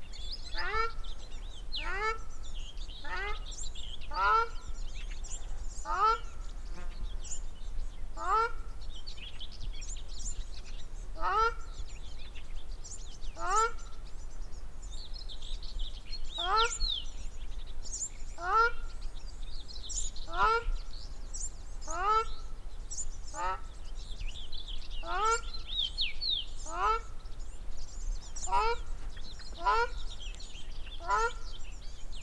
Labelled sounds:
Ruddy Shelduck (Tadorna ferruginea)
- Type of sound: alarm call